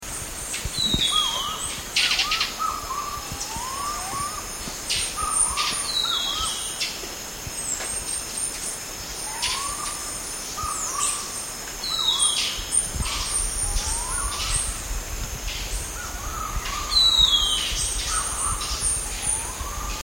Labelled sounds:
Black-faced Hawk (Leucopternis melanops)
- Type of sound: call
- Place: Canopy Walkway, Iwokrama Reserve, Guyana
- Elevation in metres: 100
- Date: 2008-08-01 9:00